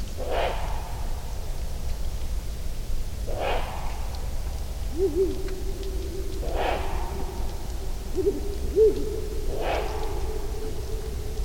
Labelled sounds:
Ural Owl (Strix uralensis)
- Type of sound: song